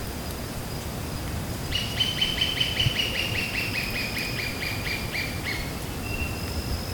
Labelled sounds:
Planalto Woodcreeper (Dendrocolaptes platyrostris)
- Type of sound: song
- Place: Parque Provincial Cruce Caballero, Misiones, Argentina
- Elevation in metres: 650
- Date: 2019-03-24 07:30